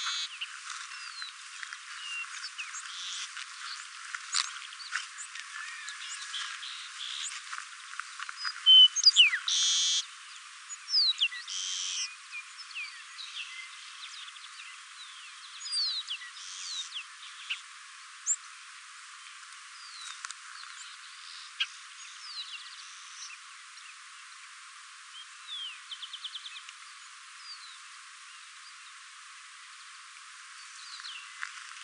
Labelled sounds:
Peruvian Meadowlark (Leistes bellicosus)
- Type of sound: song